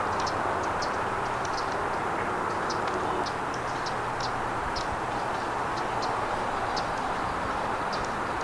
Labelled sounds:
Common Yellowthroat (Geothlypis trichas)
- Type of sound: call
- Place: Blenkinsop Lake, Victoria, British Columbia, Canada
- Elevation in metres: 50
- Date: 2013-01-04 16:00
- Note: poor quality recording of a winter bird